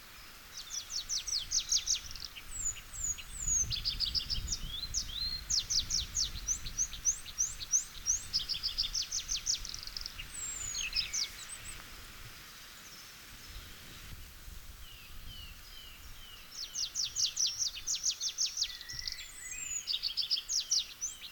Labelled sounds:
Tree Pipit (Anthus trivialis)
- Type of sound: song